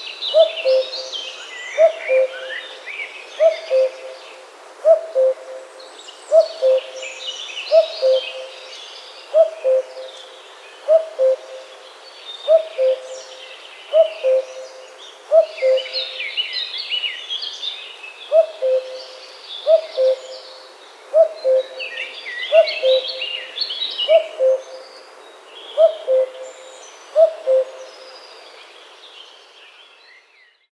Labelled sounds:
Common Cuckoo (Cuculus canorus)
- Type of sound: song